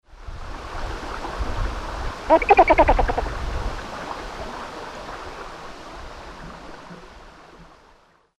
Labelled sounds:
Andean Flamingo (Phoenicoparrus andinus)
- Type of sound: call
- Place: Salar de Atacama, II Region, Chile